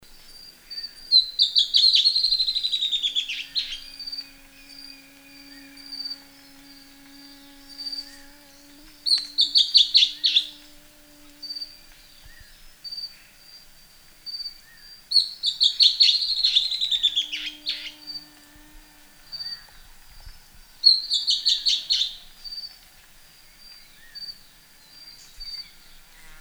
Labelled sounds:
Bertoni's Antbird (Drymophila rubricollis)
- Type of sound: canto
- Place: PE Intervales, Ribeirao Grande-SP, São Paulo, Brazil
- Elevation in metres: 950
- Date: 2017-03-24 07:35
- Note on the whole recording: habitat:Mata Atlântica - altitude; recorder:Sony PCM-M10; microphone:Sennheiser ME-066; volume setting:6.; weather:Ensolarado